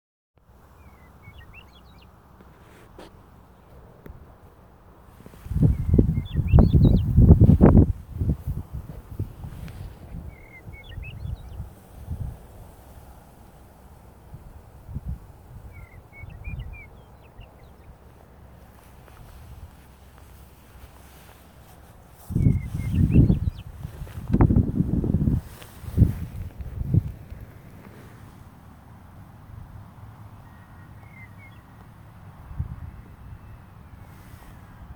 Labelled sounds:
Western Meadowlark (Sturnella neglecta)
- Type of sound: song
- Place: Panama Flats, Victoria, British Columbia, Canada
- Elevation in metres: 10
- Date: 2018-03-14 10:30
- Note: Windy conditions. Singing while perched in bush on the north dike. Although 6 birds were present only one bird was vocal